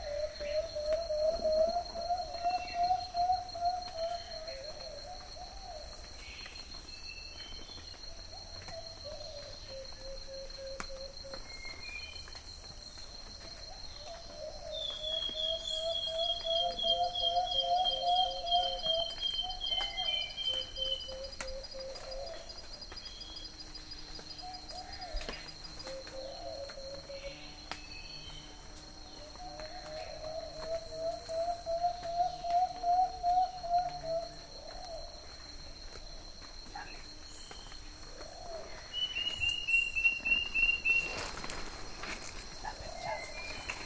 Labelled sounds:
Wing-banded Wren (Microcerculus bambla)
- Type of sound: song